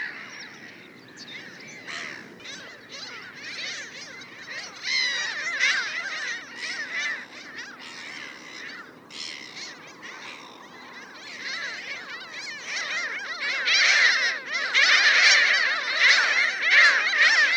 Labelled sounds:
Mediterranean Gull (Ichthyaetus melanocephalus)
- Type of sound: flight call